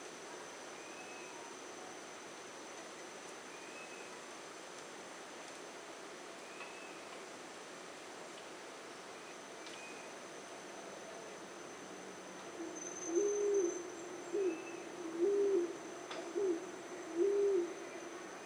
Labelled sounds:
Scaled Pigeon (Patagioenas speciosa)
- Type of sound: song